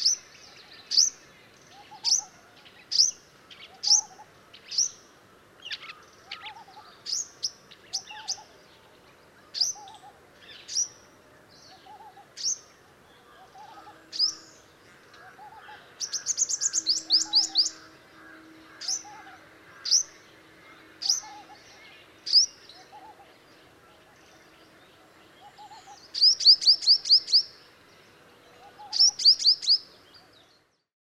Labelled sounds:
Purple Sunbird (Cinnyris asiaticus)